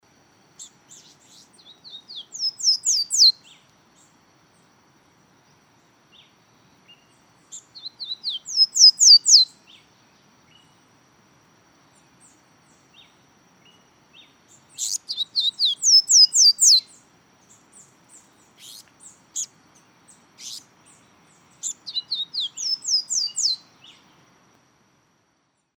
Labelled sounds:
Golden-crowned Warbler (Basileuterus culicivorus)
- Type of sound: call, song
- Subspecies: hypoleucus
- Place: Casca d'Anta, Parque Nacional da Serra da Canastra, Minas Gerais, Brazil
- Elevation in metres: 900
- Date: 2002-11-01 07:01